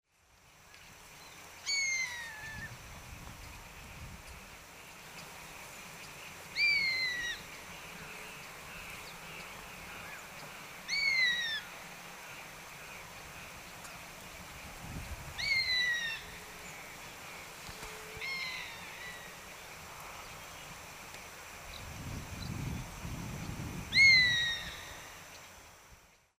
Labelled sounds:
Savanna Hawk (Buteogallus meridionalis)
- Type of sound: flight call
- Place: Montividiu, Montividiu, Goiás, Brazil
- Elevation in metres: 850
- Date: 2015-01-27 18:30